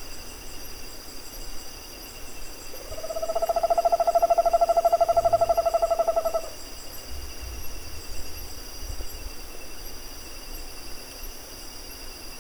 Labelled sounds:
Long-tufted Screech Owl (Megascops sanctaecatarinae)
- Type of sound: song